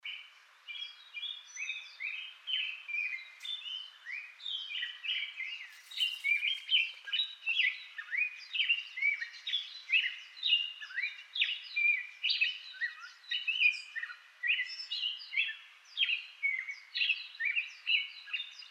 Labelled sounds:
Black-headed Grosbeak (Pheucticus melanocephalus)
- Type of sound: call, song
- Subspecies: melanocephalus
- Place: Portal, Arizona, United States
- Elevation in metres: 1400
- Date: 2015-05-13 06:58
- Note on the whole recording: rather long songs with many little flourishes given from the canopy of an elm tree; louder in second half of recording